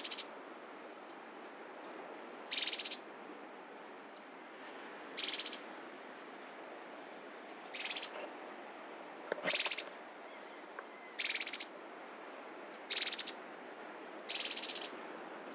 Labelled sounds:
Grey Thrasher (Toxostoma cinereum)
- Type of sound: call